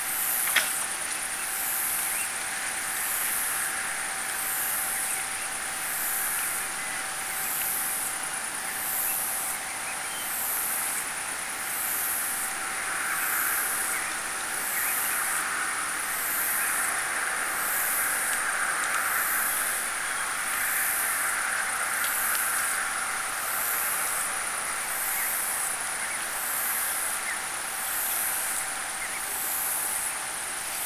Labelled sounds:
Red Knot (Calidris canutus)
- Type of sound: nocturnal flight call
- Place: Saint-Vincent-sur-Jard, Vendée, Pays de la Loire, France
- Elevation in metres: 10
- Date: 2020-08-27 22:28